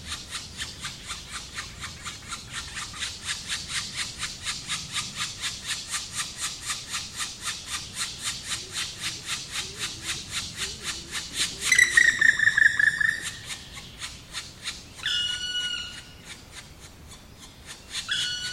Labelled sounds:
Black Woodpecker (Dryocopus martius)